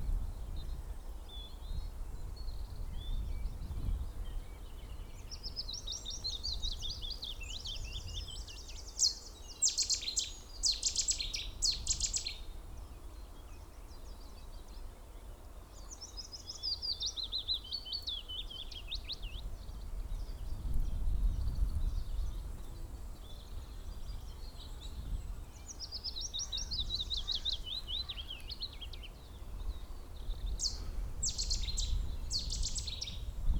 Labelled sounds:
Willow Warbler (Phylloscopus trochilus)
- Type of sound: song